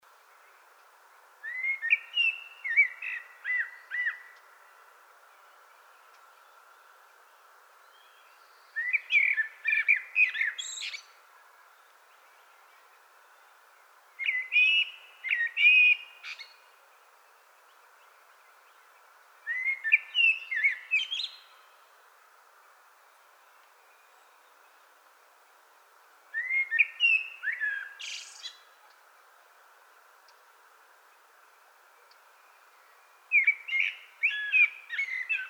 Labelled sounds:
Common Blackbird (Turdus merula)
- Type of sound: song
- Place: Can Jorba_PN Montserrat, Catalunya, Spain
- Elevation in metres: 500
- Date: 2014-03-09 20:01